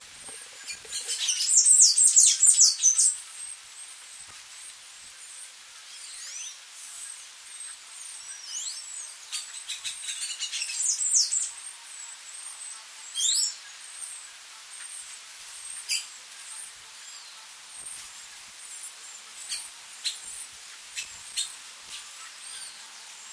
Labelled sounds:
Palm Tanager (Thraupis palmarum)
- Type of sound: begging call, song
- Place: Kourou, Guatemala, French Guiana
- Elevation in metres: 10
- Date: 2018-11-30 15:00